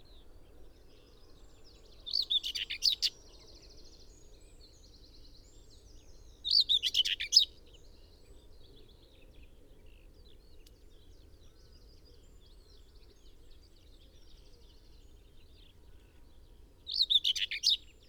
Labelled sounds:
Common Whitethroat (Curruca communis)
- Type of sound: song